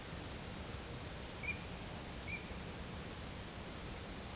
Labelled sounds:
Eurasian Teal (Anas crecca)
- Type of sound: nocturnal flight call
- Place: Leno, Provincia di Brescia, Lombardia, Italy
- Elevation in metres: 70
- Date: 2022-04-05 01:00